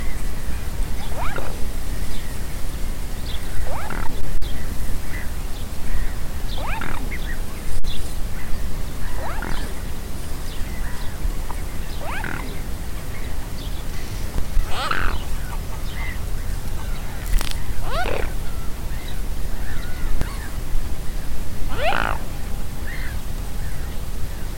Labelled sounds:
Mute Swan (Cygnus olor)
- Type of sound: song
- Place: Tovačov, Přerov, Olomoucký kraj, Czech Republic
- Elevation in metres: 200
- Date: 2019-03-22 15:00